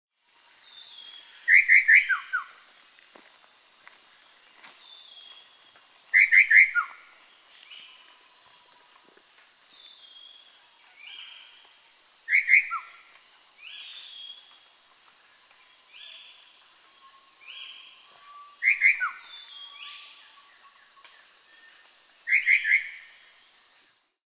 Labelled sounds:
Greater Racket-tailed Drongo (Dicrurus paradiseus)
- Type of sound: call
- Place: Kawag Danum, Sabah, Borneo, Malaysia
- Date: 2017-02-16 07:30